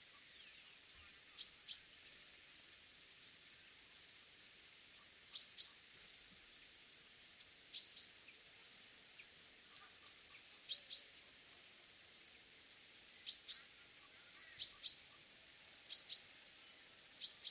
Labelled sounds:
Great Tit (Parus major)